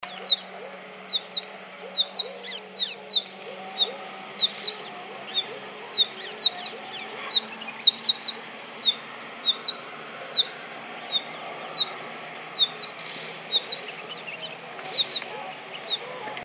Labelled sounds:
Variable Wheatear (Oenanthe picata)
- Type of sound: call
- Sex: male
- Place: Northeast of Tal Chappar, Rajasthan, India
- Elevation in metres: 300
- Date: 2014-01-13 07:43